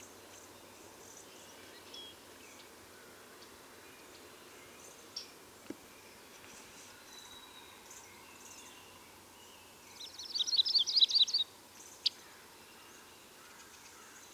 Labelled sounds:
Myrtle Warbler (Setophaga coronata)